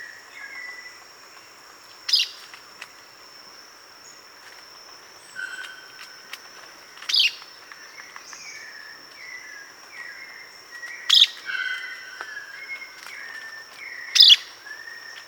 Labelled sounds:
Black-capped Foliage-gleaner (Philydor atricapillus)
- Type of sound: call